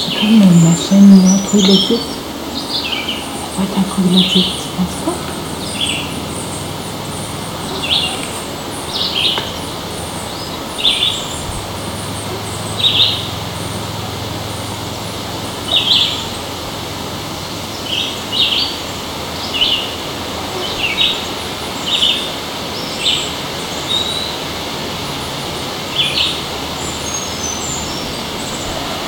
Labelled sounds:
Brown Creeper (Certhia americana)
- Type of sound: song